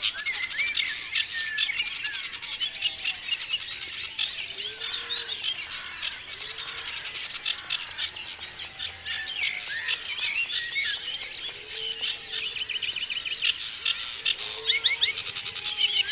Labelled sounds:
Sedge Warbler (Acrocephalus schoenobaenus)